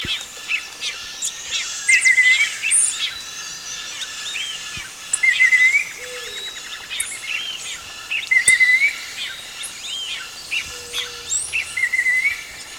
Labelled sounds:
Watkins's Antpitta (Grallaria watkinsi)
- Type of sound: song
- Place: Macara - Sozoranga, Loja, Ecuador
- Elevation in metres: 600
- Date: 1993-12-22
- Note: ID certainty 100%. (Archiv. tape 23 side B track 5 seq. A)